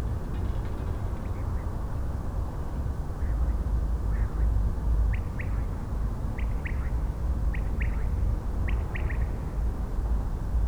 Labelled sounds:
Common Quail (Coturnix coturnix)
- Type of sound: nocturnal flight call
- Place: Fléron, Liège, Wallonie, Belgium
- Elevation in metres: 200
- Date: 2022-05-28 01:40